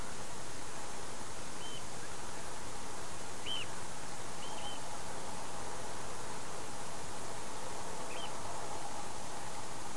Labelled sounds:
Eurasian Oystercatcher (Haematopus ostralegus)
- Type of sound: flight call
- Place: Tacumshin Lake (East End), County Wexford, Ireland
- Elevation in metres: 0
- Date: 2022-04-04 02:30